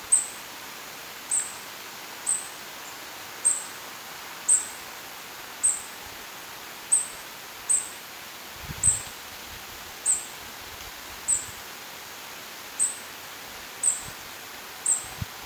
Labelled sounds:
Hawfinch (Coccothraustes coccothraustes)
- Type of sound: alarm call, call
- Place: Arrondissement de Montbard (near Pouillenay), Côte-d'Or, Bourgogne-Franche-Comté, France
- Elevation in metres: 360
- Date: 2023-07-18 18:00